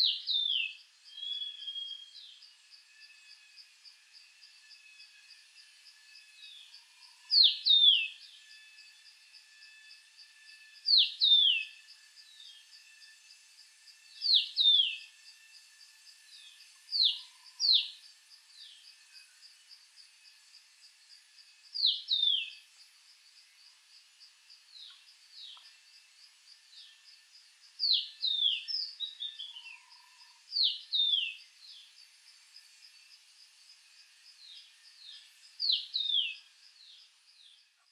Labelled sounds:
Buff-breasted Babbler (Pellorneum tickelli)
- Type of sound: song